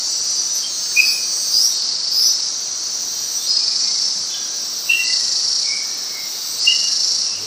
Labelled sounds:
Slaty Bristlefront (Merulaxis ater)
- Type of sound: call
- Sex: male
- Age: adult
- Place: Itatiaia National Park, Rio de Janeiro, Brazil
- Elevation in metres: 1700
- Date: 2021-09-25 9:45